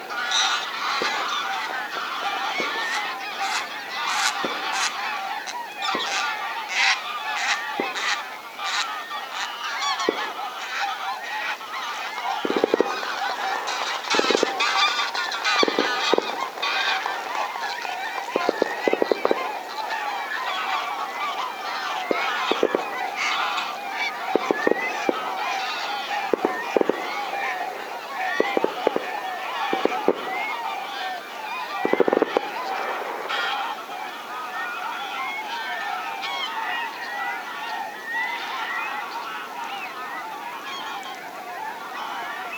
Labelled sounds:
Greylag Goose (Anser anser)
- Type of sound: nocturnal flight call
- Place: Radonvilliers, Aube, Grand Est, France
- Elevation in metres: 140
- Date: 2022-01-01 00:00